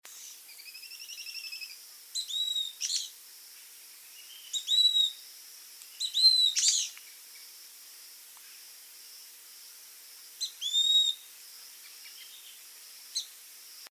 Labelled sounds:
Southern Beardless Tyrannulet (Camptostoma obsoletum)
- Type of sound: call
- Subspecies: olivaceum
- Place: Jeberos, ca 3 km SE, Loreto dept., Peru
- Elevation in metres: 160
- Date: 2001-06-05 10:00